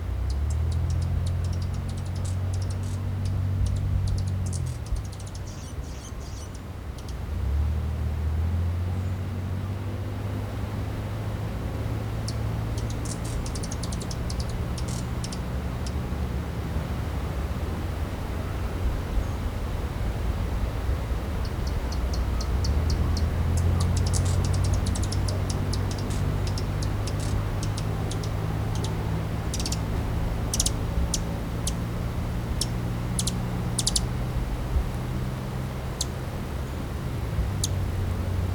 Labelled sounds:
White-eared Hummingbird (Basilinna leucotis)